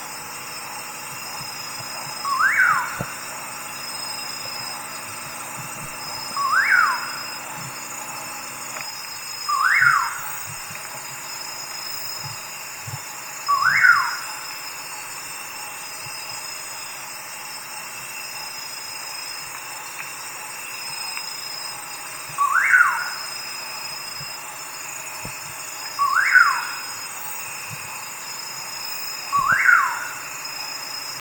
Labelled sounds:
Pauraque (Nyctidromus albicollis)
- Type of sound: song